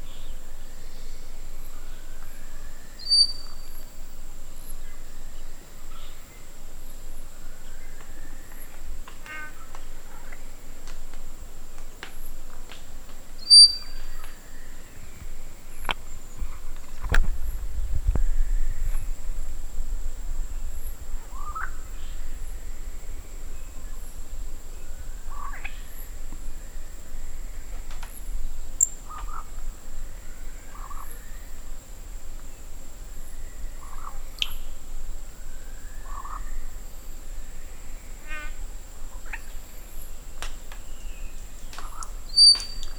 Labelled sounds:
Brown-winged Starling (Aplonis grandis)
- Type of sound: call